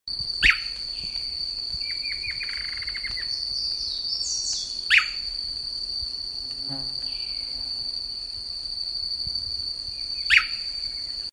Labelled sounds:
Blue Manakin (Chiroxiphia caudata)
- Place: PROCOSARA, PN San Rafael, Paraguay
- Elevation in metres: 200
- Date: 2007-01-29 07:10